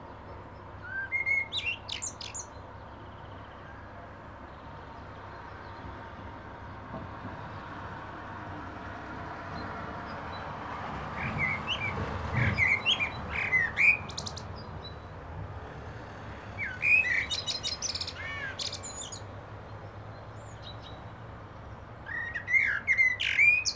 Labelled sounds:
Common Blackbird (Turdus merula)
- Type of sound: song